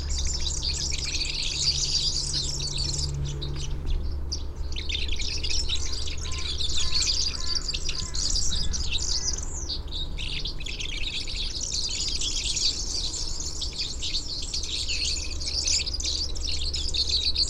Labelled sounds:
Corn Bunting (Emberiza calandra)